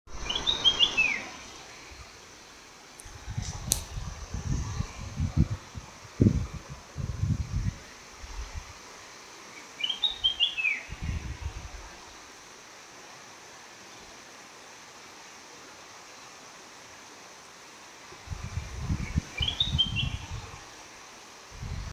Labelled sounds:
Flame-throated Bulbul (Rubigula gularis)
- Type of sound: call, song
- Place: Pannamkuzhi Kadav -- Perumbavoor, Ernakulam, Kerala, India
- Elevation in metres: 5
- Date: 2015-02-16 08:55
- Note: Singing and saw two - place is a riverside